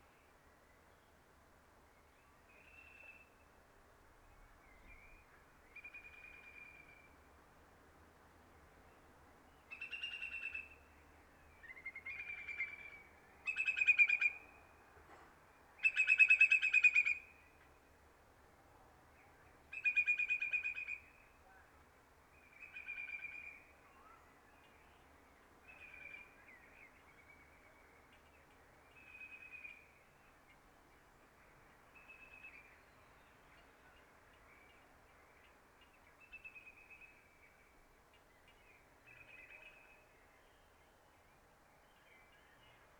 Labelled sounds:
Eurasian Whimbrel (Numenius phaeopus)
- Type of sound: flight call
- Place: Minnertsga, Waadhoeke, Friesland, Netherlands
- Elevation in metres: 0
- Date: 2022-04-29 20:30
- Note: group of 5 estimated, migrating north, also seen by other observer